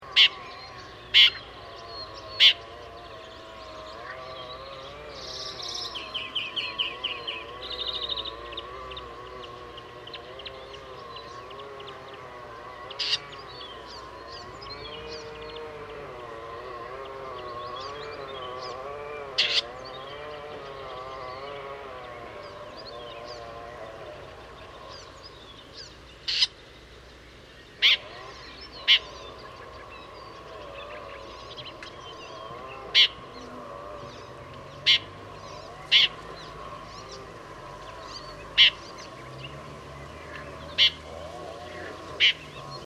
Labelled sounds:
Red-backed Shrike (Lanius collurio)
- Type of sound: call
- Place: Poland Bialowieza, Poland
- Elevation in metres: 170
- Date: 2012-05-18 00:00